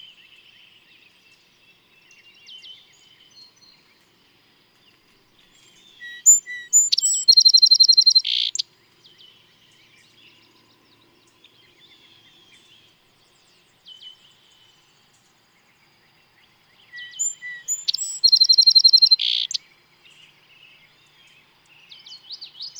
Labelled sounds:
Song Sparrow (Melospiza melodia)
- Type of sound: song